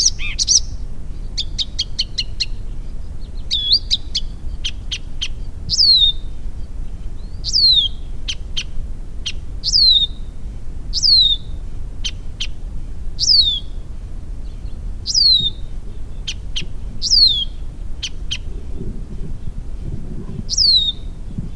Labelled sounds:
Blyth's Reed Warbler (Acrocephalus dumetorum)
- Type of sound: song